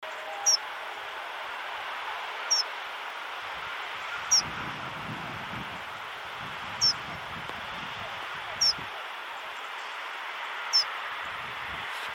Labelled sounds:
Dunnock (Prunella modularis)
- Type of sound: alarm call
- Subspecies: occidentalis
- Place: Bromley by Bow, London, United Kingdom
- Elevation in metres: 5
- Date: 2009-02-02 12:30
- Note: Siren noise